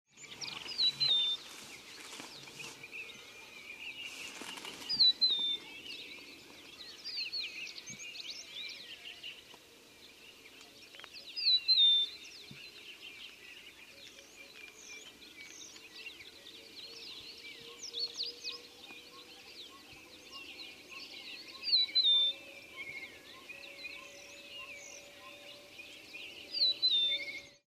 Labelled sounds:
Rufous-naped Lark (Mirafra africana)
- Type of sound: song
- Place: Ladysmith area, Kwazulu-Natal, South Africa
- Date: 2014-10-27 08:00